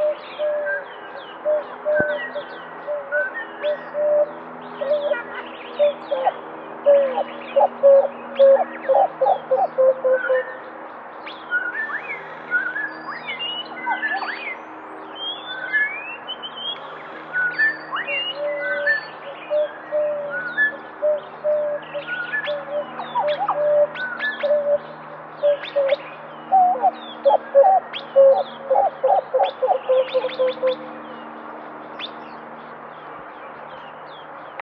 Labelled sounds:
Emerald-spotted Wood Dove (Turtur chalcospilos)
- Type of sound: song